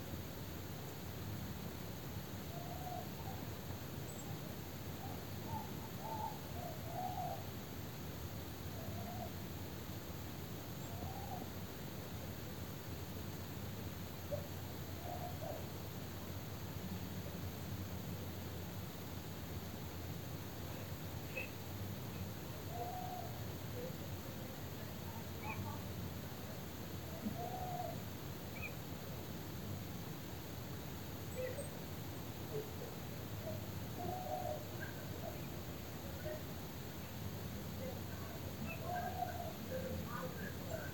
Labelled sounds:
Tawny Owl (Strix aluco)
- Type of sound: song